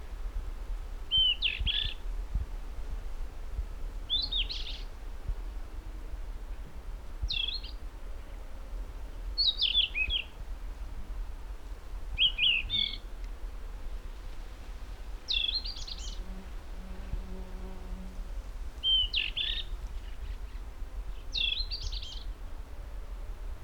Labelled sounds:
Yellow-rumped Flycatcher (Ficedula zanthopygia)
- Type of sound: song
- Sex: male
- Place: Numrug, Khalkhgol, Dornod, Mongolia
- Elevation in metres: 850
- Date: 2014-06-07 14:30